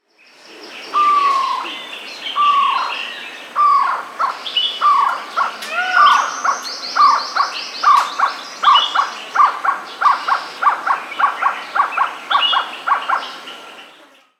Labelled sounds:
Jungle Owlet (Glaucidium radiatum)
- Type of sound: song
- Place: Bardia National Park, Bheri, Mid-Western Region, Nepal
- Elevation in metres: 180
- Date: 2012-12-10 16:30